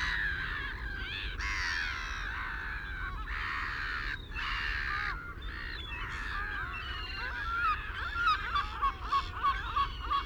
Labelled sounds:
Black-headed Gull (Chroicocephalus ridibundus)
- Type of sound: call